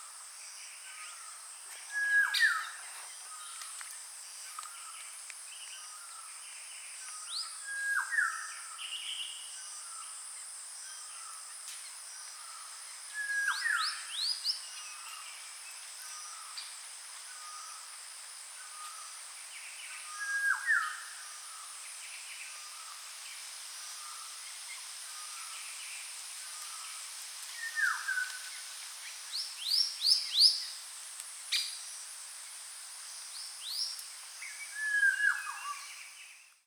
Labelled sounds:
Slender-billed Oriole (Oriolus tenuirostris)
- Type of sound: song